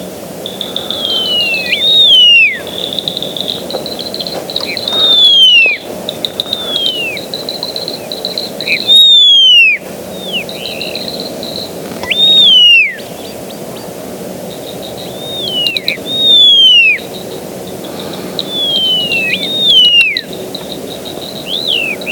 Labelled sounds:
Karoo Long-billed Lark (Certhilauda subcoronata)
- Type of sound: call
- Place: Molteno pass, Beaufort West, Western Cape, South Africa
- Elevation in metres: 900
- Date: 2017-11-16 07:00